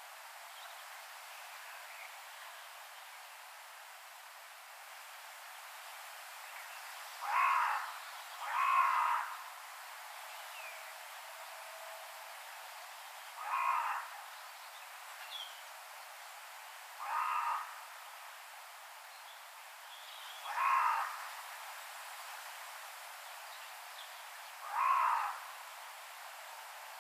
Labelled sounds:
Carrion Crow (Corvus corone)
- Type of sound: call